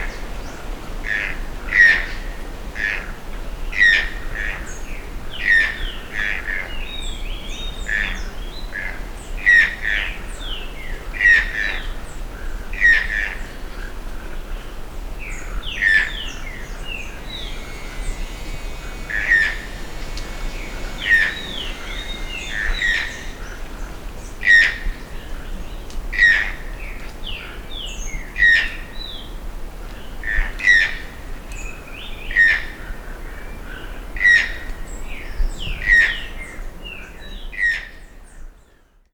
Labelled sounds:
Channel-billed Toucan (Ramphastos vitellinus)
- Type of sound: song